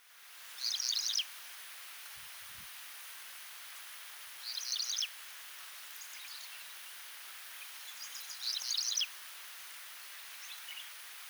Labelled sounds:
Sun Lark (Galerida modesta)
- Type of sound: song
- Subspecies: modesta
- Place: Kati, Koulikoro, Mali
- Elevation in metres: 550
- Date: 2018-10-28 09:30
- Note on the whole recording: Same bird as XC440464